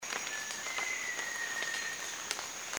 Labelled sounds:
Black-faced Antthrush (Formicarius analis)
- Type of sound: song
- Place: Belterra, PA - Bacia 261, Brazil
- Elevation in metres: 261
- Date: 2010-12-07 6:32